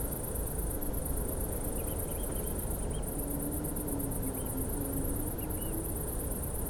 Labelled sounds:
Eurasian Oystercatcher (Haematopus ostralegus)
- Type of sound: nocturnal flight call
- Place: Ferrol (cerca de Narón), A Coruña, Galicia, Spain
- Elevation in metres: 10
- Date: 2021-07-27 11:30